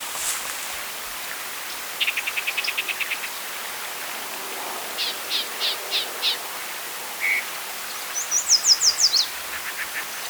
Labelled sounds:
Yellow-breasted Chat (Icteria virens)
- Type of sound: song
- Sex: male
- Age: adult
- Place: Birchim Canyon, Inyo County, California, United States
- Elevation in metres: 1300
- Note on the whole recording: Audio-technica 6500 mic Tascam DR-05 Audacity